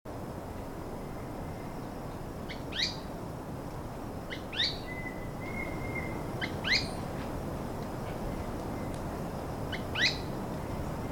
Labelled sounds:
Azara's Spinetail (Synallaxis azarae)
- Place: PNN Cueva de los Guácharos, Colombia
- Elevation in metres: 1810
- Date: 2000-01-11